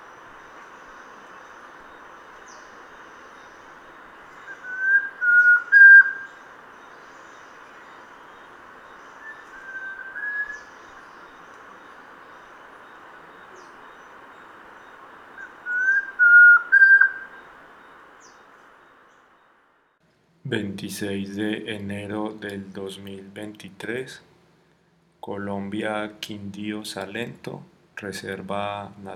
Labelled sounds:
Chestnut-crowned Antpitta (Grallaria ruficapilla)
- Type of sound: song